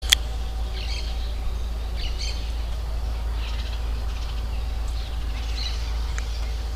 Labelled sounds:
Yellow-chevroned Parakeet (Brotogeris chiriri)
- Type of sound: song
- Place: Diorama, Goiás, Brazil
- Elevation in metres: 500
- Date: 2023-07-29 08:45